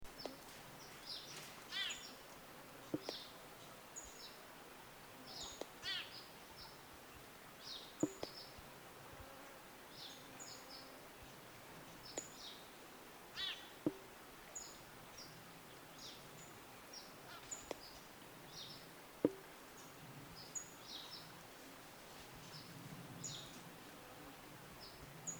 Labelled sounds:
Black-vented Oriole (Icterus wagleri)
- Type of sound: call
- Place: Reserva Monte Mojino, Sonora, Mexico
- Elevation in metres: 320
- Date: 2013-12-16 16:30
- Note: Several calling from tropical deciduous forest